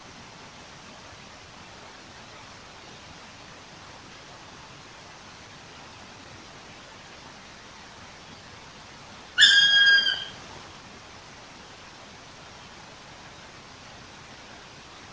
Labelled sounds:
Black Woodpecker (Dryocopus martius)
- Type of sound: call